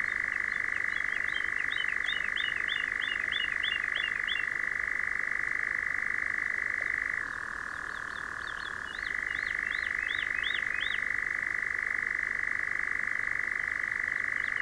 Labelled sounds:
European Nightjar (Caprimulgus europaeus)
- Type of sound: song